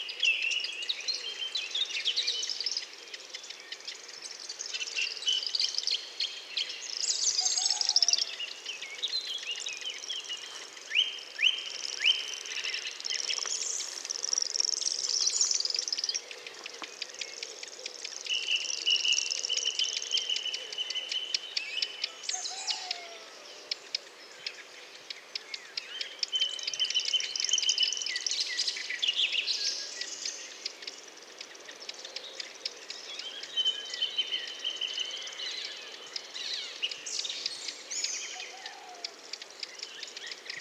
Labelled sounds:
Common Grasshopper Warbler (Locustella naevia)
- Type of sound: "pik", "tek", alarm call, call, flight call, various calls
- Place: Gif-sur-Yvette, Essonne, Île-de-France, France
- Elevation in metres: 70
- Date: 2020-07-26 06:00